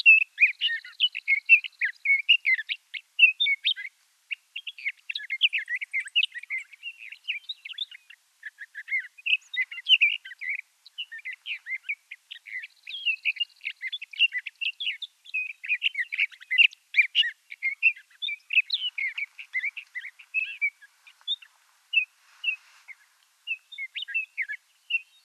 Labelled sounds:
Sage Thrasher (Oreoscoptes montanus)
- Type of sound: song